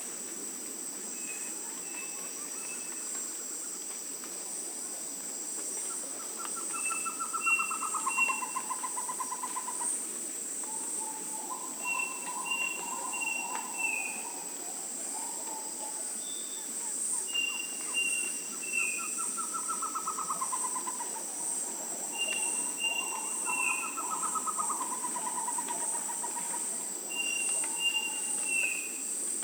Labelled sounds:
White-tailed Trogon (Trogon chionurus)
- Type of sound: song